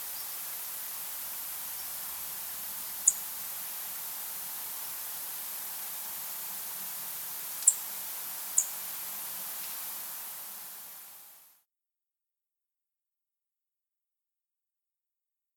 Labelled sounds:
Song Thrush (Turdus philomelos)
- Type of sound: flight call